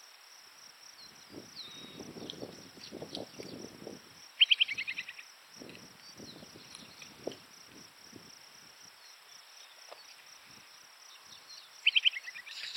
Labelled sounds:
Upland Sandpiper (Bartramia longicauda)
- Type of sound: song